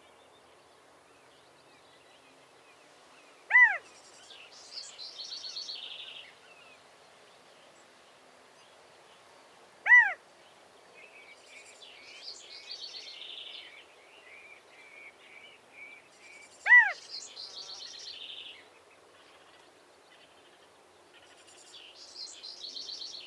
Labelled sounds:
California Quail (Callipepla californica)
- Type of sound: call